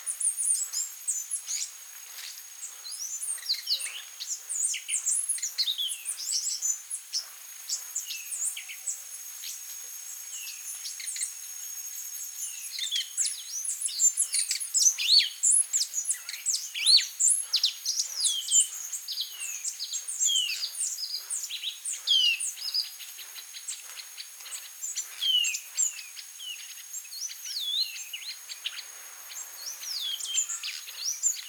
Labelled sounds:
White-eyed Slaty Flycatcher (Melaenornis fischeri)
- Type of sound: song
- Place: Mubwindi trail, Ruhija, Bwindi Impenetrable Forest, Uganda
- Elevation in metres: 2200
- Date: 2018-07-16 00:00